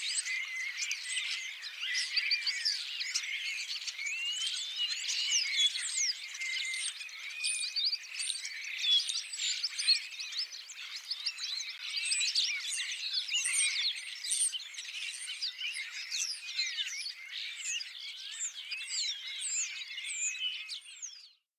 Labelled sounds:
Common Starling (Sturnus vulgaris)